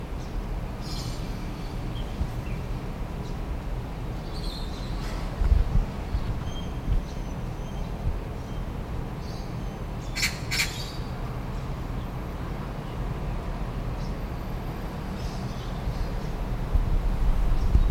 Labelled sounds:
Oriental Magpie (Pica serica)
- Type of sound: call
- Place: Zhongshan Art Park (near New Taipei), New Taipei City, Taiwan
- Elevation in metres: 0
- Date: 2022-07-04 05:56